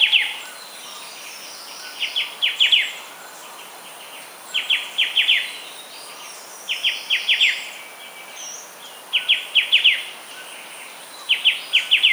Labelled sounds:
Dalat Shrike-babbler (Pteruthius annamensis)
- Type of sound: song